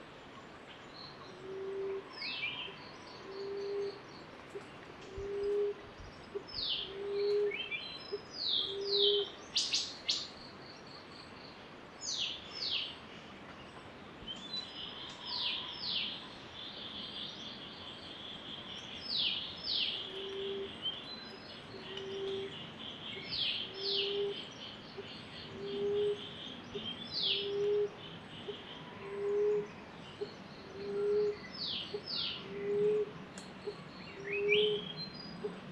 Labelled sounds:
Common Emerald Dove (Chalcophaps indica)
- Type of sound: song
- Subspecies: indica
- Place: Nam Pien Yorla Pa, Phou Khao Khouay NP, Vientiane Prefecture, Laos
- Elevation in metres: 460
- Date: 2024-02-18 07:00